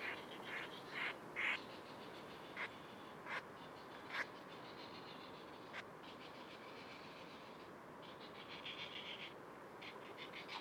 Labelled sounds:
Dimorphic Egret (Egretta dimorpha)
- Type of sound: call